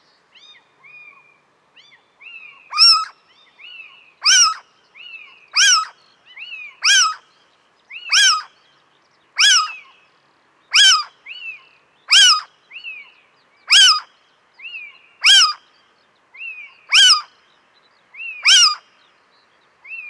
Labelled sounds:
Little Owl (Athene noctua)
- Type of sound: call, song
- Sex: male
- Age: adult
- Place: Villepreux, Yvelines, Île-de-France, France
- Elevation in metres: 80
- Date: 2020-03-17 05:30